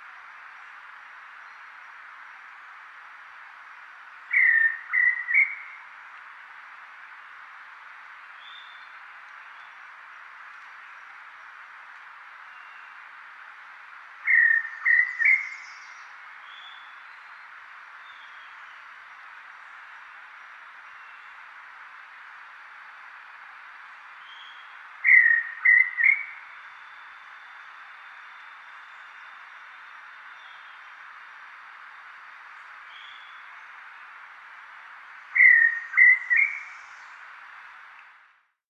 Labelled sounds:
Brown Tinamou (Crypturellus obsoletus)
- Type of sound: call